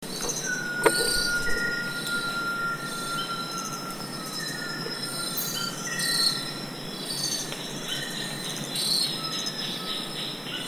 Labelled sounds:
White-winged Potoo (Nyctibius leucopterus)
- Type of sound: song
- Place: RPPN Estação Veracel, Porto Seguro, Bahia, Brazil
- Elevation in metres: 90
- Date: 2015-08-22 04:30
- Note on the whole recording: FCF01487 - Fonoteca Casa da Floresta